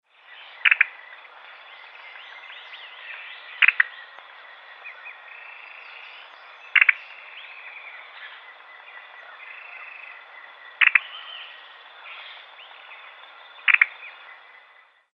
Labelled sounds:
Ochre-faced Tody-Flycatcher (Poecilotriccus plumbeiceps)
- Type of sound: call
- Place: Estancia Golondrina, Canindeyu, Paraguay
- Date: 2000-10-08